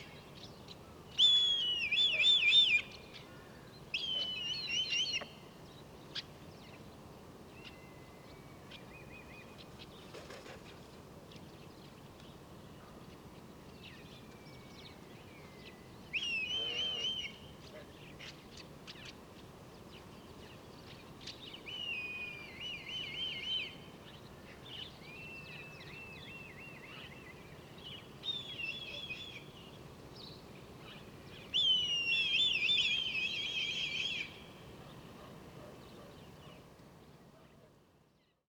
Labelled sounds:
Red Kite (Milvus milvus)